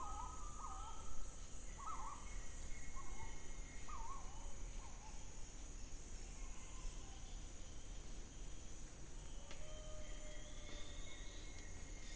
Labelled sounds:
Purple-throated Fruitcrow (Querula purpurata)